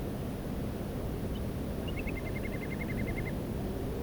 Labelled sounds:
Little Grebe (Tachybaptus ruficollis)
- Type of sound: nocturnal flight call
- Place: Marki, Wołomin County, Masovian Voivodeship, Poland
- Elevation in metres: 80
- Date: 2020-04-07 22:00